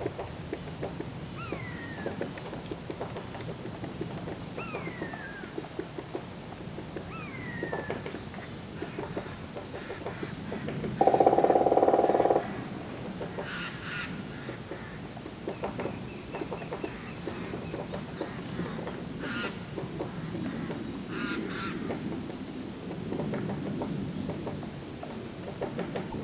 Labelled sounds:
Black Woodpecker (Dryocopus martius)